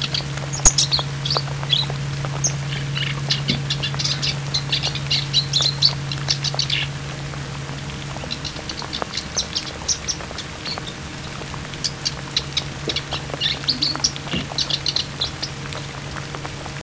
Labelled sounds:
Black-browed Reed Warbler (Acrocephalus bistrigiceps)
- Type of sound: song